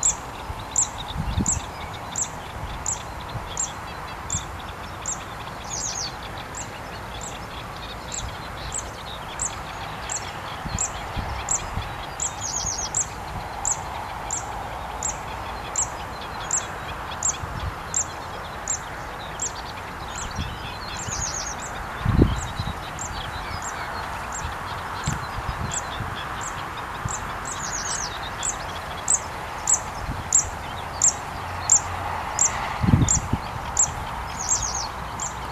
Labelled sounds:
Western Yellow Wagtail (Motacilla flava)
- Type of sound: song